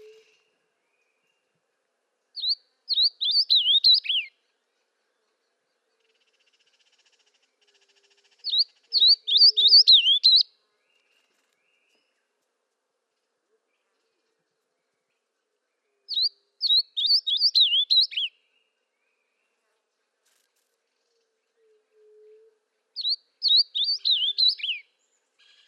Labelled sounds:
Red-breasted Chat (Granatellus venustus)